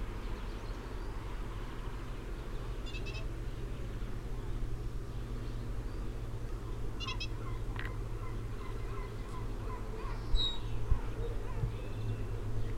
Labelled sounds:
Corsican Finch (Carduelis corsicana)
- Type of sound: call